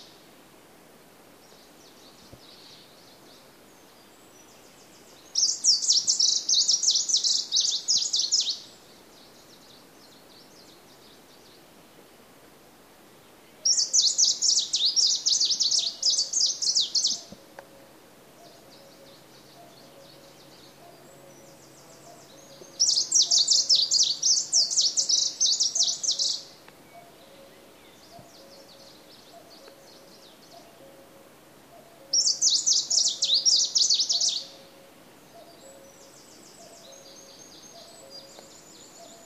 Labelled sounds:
Green Warbler (Phylloscopus nitidus)
- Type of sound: song